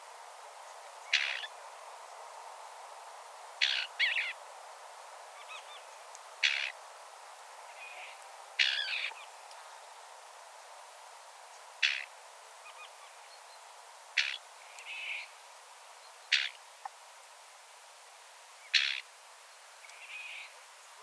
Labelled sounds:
Eurasian Reed Warbler (Acrocephalus scirpaceus)
- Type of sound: call